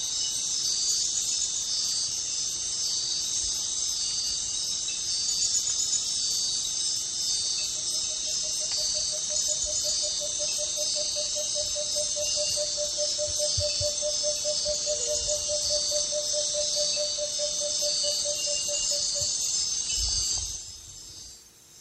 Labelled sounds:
Tawny-bellied Screech Owl (Megascops watsonii)
- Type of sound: song